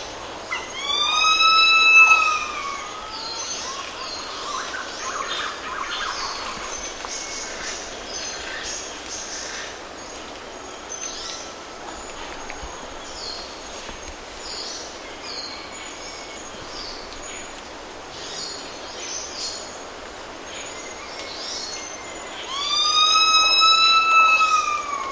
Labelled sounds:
Philippine Megapode (Megapodius cumingii)